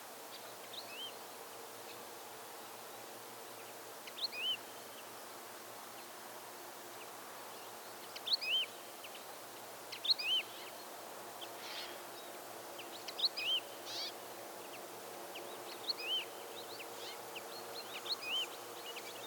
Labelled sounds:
Woodlark (Lullula arborea)
- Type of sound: flight call
- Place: Kalmthout, Antwerpen, Vlaanderen, Belgium
- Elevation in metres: 30
- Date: 2018-10-10 00:00